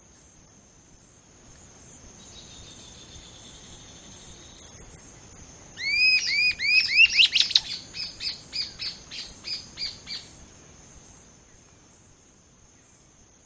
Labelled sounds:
Red-billed Scythebill (Campylorhamphus trochilirostris)
- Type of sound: song
- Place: Pilcomayo, Formosa, Argentina
- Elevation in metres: 80
- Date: 2018-04-19 19:30